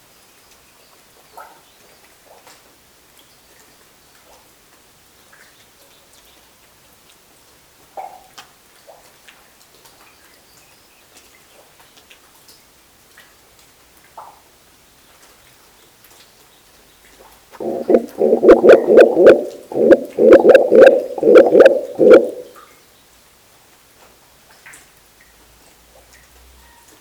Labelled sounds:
Hill Pigeon (Columba rupestris)